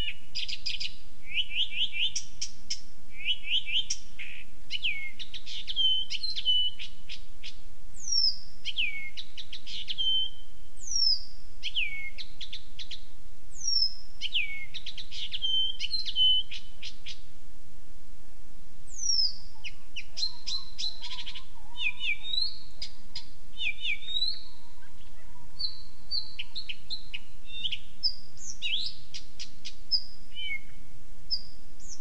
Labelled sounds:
Blyth's Reed Warbler (Acrocephalus dumetorum)
- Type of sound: song